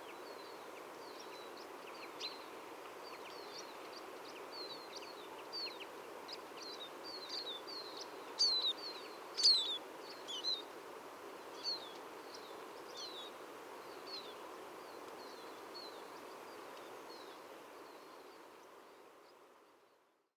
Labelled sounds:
Eurasian Siskin (Spinus spinus)